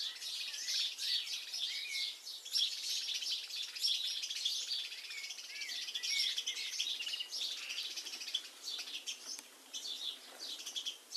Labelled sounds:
House Sparrow (Passer domesticus)